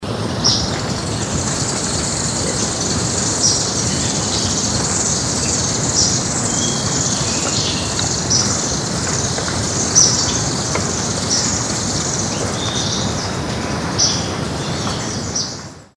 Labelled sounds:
Equatorial Greytail (Xenerpestes singularis)
- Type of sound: call
- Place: Morona-Santiago: e-slope Cord. de Cutucú: Uuntsuants, Ecuador
- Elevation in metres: 1000
- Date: 2002-01-28 09:03